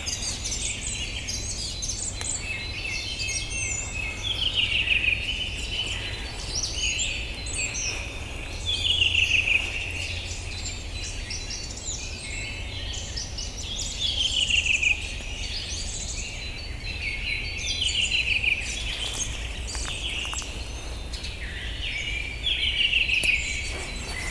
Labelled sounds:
Redwing (Turdus iliacus)
- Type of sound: song